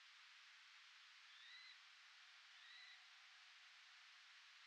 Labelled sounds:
Little Grebe (Tachybaptus ruficollis)
- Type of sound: nocturnal flight call
- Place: Tombeek Kerkstraat (near Overijse), Vlaams-Brabant, Vlaanderen, Belgium
- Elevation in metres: 50
- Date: 2020-04-16 23:58